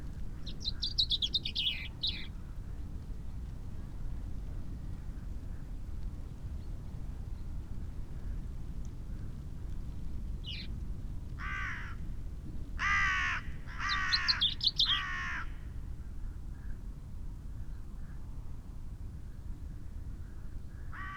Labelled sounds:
Common Chaffinch (Fringilla coelebs)
- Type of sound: call, song
- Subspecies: coelebs
- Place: Ryedale District (near West Lutton), North Yorkshire, England, United Kingdom
- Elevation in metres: 130
- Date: 2022-12-26 08:37